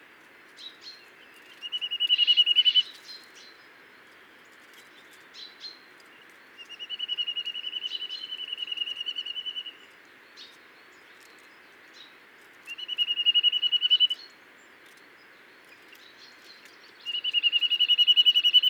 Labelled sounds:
Corsican Nuthatch (Sitta whiteheadi)
- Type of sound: song